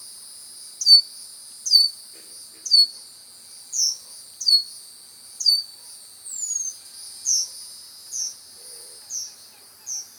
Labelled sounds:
Red-winged Blackbird (Agelaius phoeniceus)